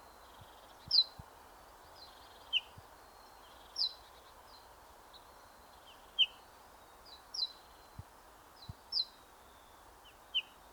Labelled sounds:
Ortolan Bunting (Emberiza hortulana)
- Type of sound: call